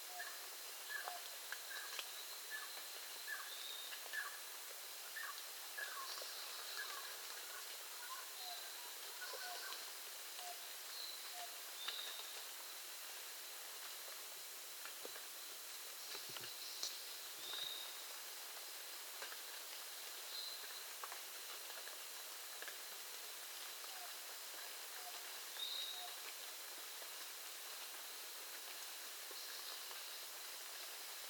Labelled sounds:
Amazonian Antpitta (Hylopezus berlepschi)
- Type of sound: song